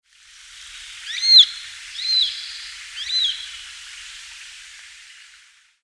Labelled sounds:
White-throated Hawk (Buteo albigula)
- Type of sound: song
- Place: PN Conguillio-Laguna Captren, IX Region, Chile
- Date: 2004-11-17